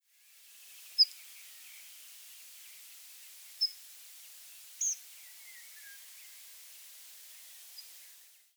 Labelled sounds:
Tree Pipit (Anthus trivialis)
- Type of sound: flight call, nocturnal flight call
- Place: Koitjärve, Kuusalu Parish, Harju maakond, Estonia
- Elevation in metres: 90
- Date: 2021-04-30 04:30